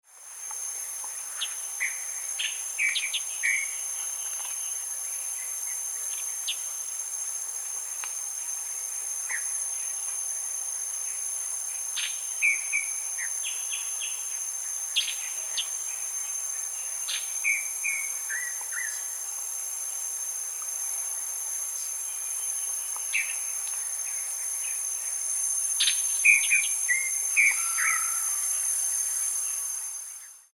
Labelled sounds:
Yellow-streaked Greenbul (Phyllastrephus flavostriatus)
- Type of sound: call
- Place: School Trail, Ruhija, Bwindi Impenetrable Forest, Uganda
- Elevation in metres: 2300
- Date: 2015-02-26 16:02
- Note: Habitat: disturbed montane forest, plantation